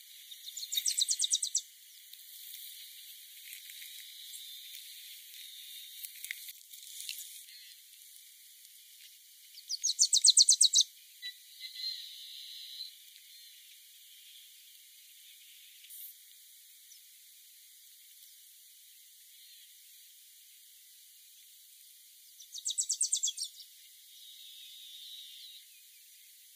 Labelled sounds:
Wilson's Warbler (Cardellina pusilla)
- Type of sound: song
- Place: Yuma East Wetlands, Yuma, Arizona, United States
- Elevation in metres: 40
- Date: 2020-04-17 07:00